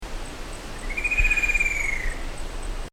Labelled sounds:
Yellow-billed Kingfisher (Syma torotoro)
- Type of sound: song
- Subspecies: flavirostris
- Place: Iron Range National Park, QLD, Australia
- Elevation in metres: 100